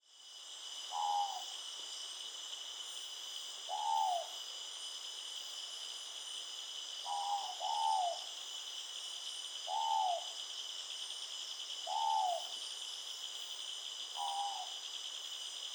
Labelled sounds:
Andaman Hawk-Owl (Ninox affinis)
- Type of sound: song
- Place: South Andaman (near Chouldari), Andaman and Nicobar Islands, India
- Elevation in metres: 30
- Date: 2022-12-13 18:30